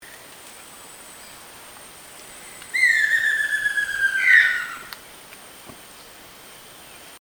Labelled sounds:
Buff-throated Woodcreeper (Xiphorhynchus guttatus)
- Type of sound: call
- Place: Cristalino Jungle Lodge-Francisco Trail, Alta Floresta, State of Mato Grosso, Brazil
- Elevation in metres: 260
- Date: 2018-11-07 10:30
- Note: about 30ft away in mid story of terra firme forest. Cut from XC445964